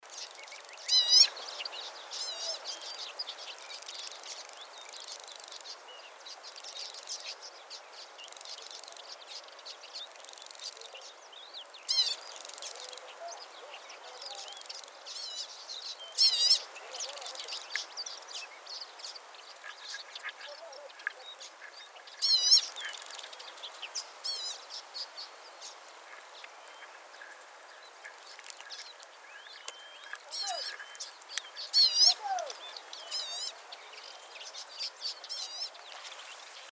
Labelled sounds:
Nile Valley Sunbird (Hedydipna metallica)
- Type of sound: call
- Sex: male
- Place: Jazan, Saudi Arabia
- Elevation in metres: 70
- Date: 2014-01-21 12:30
- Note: Feeding on acacia flowers